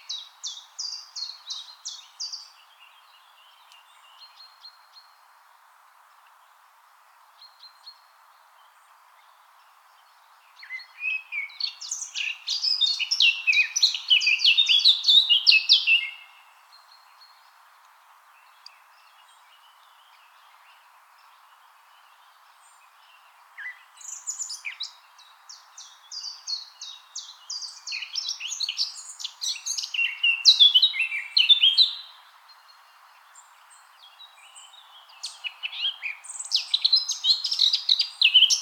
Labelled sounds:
Eurasian Blackcap (Sylvia atricapilla)
- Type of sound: song